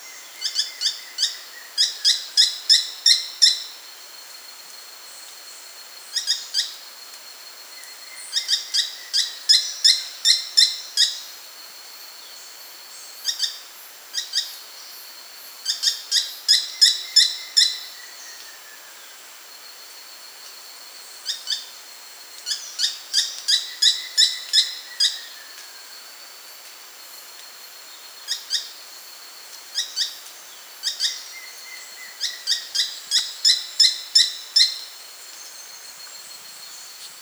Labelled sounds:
Buff-throated Tody-Tyrant (Hemitriccus rufigularis)
- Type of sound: song?